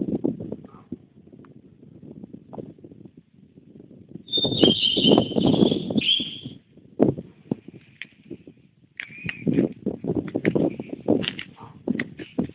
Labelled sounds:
Common Redstart (Phoenicurus phoenicurus)
- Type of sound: song